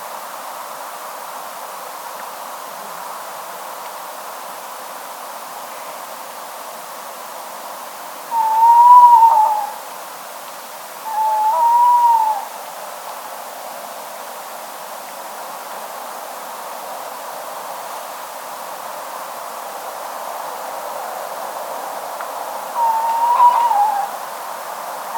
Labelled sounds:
Tawny Owl (Strix aluco)
- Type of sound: call